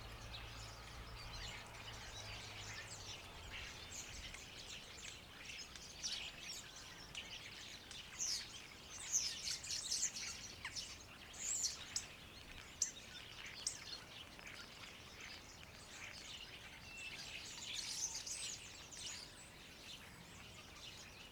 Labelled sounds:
Common Starling (Sturnus vulgaris)
- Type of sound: call